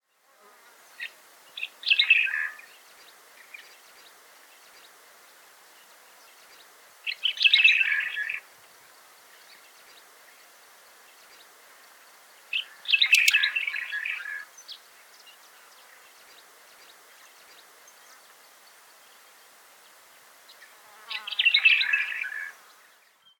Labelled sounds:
Red-breasted Swallow (Cecropis semirufa)
- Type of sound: song
- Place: City of Matlosana (near Klerksdorp), Southern DC, North West, South Africa
- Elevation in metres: 1400
- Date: 2020-12-20 15:00